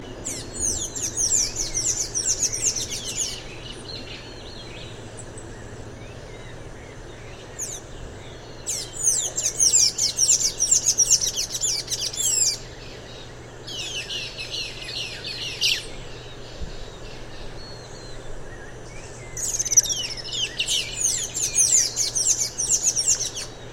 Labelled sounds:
Blue-grey Tanager (Thraupis episcopus)
- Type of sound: song
- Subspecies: cana
- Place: Mecayapan, Mecayapan, Veracruz, Mexico
- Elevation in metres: 320
- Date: 2017-06-28 06:30